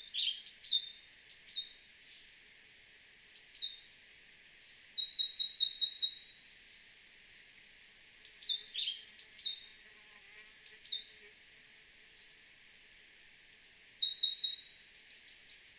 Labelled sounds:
Claudia's Leaf Warbler (Phylloscopus claudiae)
- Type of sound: song